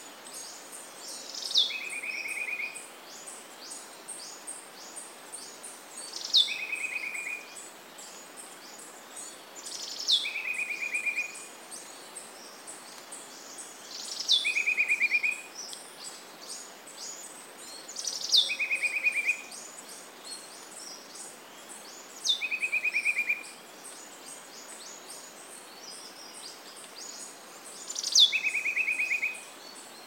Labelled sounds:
White-breasted Wood Wren (Henicorhina leucosticta)
- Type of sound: song